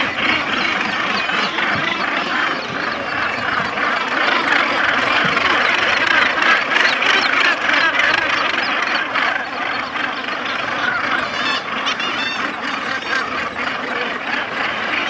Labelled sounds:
Northern Gannet (Morus bassanus)
- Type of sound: call